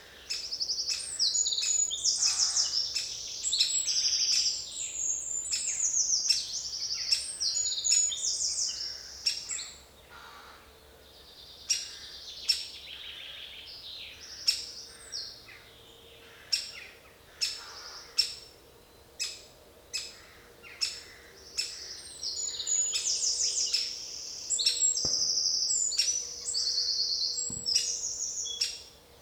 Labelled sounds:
Great Spotted Woodpecker (Dendrocopos major)